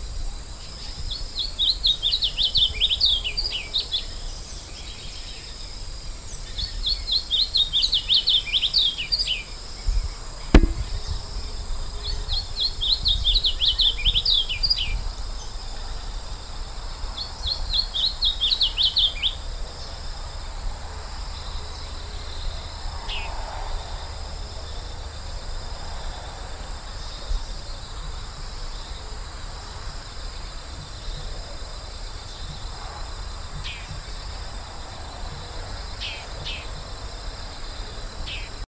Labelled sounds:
Southern Yellowthroat (Geothlypis velata)
- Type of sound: song